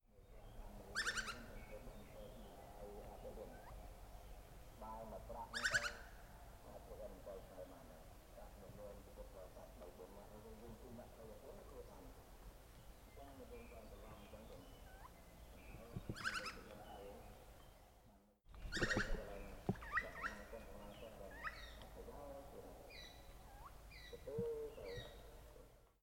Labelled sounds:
Great Slaty Woodpecker (Mulleripicus pulverulentus)
- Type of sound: call, flight call
- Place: Tmat Boey, Preah Vihear Province, Cambodia
- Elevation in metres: 70
- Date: 2019-12-18 11:30
- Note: Group of three quite low in old, bare tree not far from ecolodge. Calling regularly whilst feeding rather low in large tree and then snatch of flight call at end. Same bird as featured in XC519896